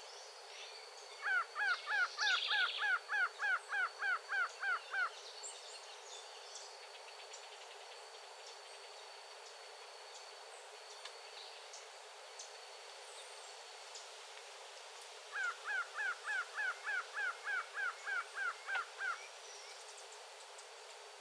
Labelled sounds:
Variable Antshrike (Thamnophilus caerulescens)
- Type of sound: song